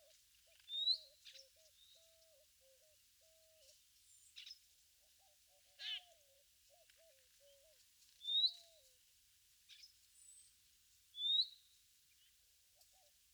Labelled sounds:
Black-vented Oriole (Icterus wagleri)
- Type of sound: call
- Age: adult
- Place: Guadalupe Hidalgo, San Lorenzo Cacaotepec, Oaxaca, Mexico
- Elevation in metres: 1600
- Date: 2022-01-04 09:00
- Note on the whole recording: wildtronics mono amplified Tascam Dr 05 after min 2, we heard song of BVOR, but this recording in mainly calls, and produce by an adult